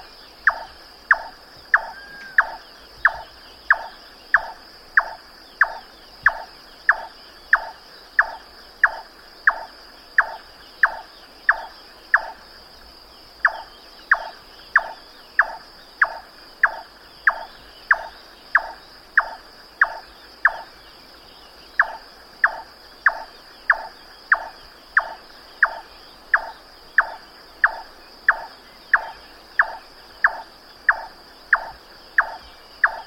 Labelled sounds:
Large-tailed Nightjar (Caprimulgus macrurus)
- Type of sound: song